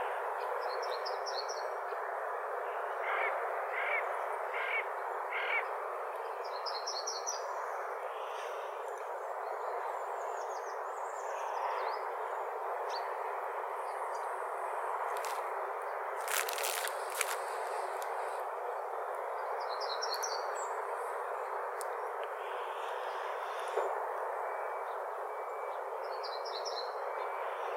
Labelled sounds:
Yellowhammer (Emberiza citrinella)
- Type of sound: song